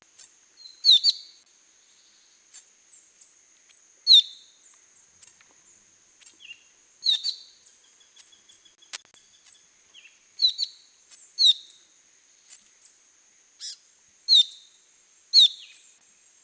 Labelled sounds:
Red-billed Pied Tanager (Lamprospiza melanoleuca)